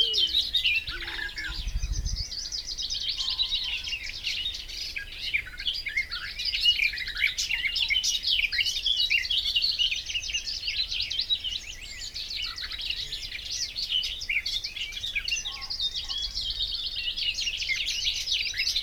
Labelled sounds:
Garden Warbler (Sylvia borin)
- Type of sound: song